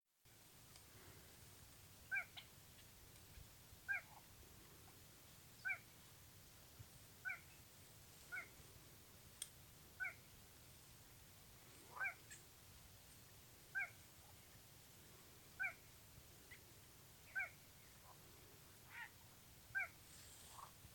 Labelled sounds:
Little Crake (Zapornia parva)
- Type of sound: call
- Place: Most nad Untere Welse (near Schwedt/Oder), gryfiński, Brandenburg, Germany
- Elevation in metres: 0
- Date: 2020-06-19 22:59